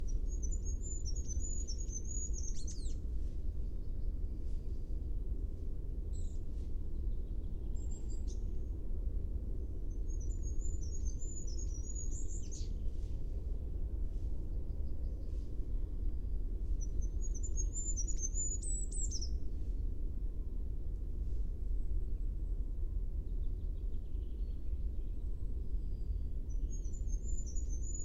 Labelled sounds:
Goldcrest (Regulus regulus)
- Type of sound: song
- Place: Tyresta National Park, Sweden
- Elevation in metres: 20
- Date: 2012-03-26
- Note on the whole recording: Goldcrest singing from Spruce, a Common Blackbird moving leaf litter as it feeds close by